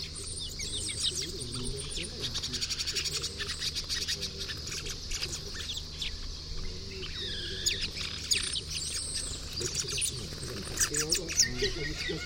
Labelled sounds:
Sakalava Weaver (Ploceus sakalava)
- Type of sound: call, song
- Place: Berenty Private Reserve, spiny forest, Madagascar
- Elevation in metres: 120
- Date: 2017-11-25 07:30